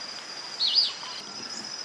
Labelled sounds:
Greenish Elaenia (Myiopagis viridicata)
- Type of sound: song
- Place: Monte Alegre, Comunidade Tinguizal Kalunga, Goiás, Brazil
- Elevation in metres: 460
- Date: 2023-03-26 6:12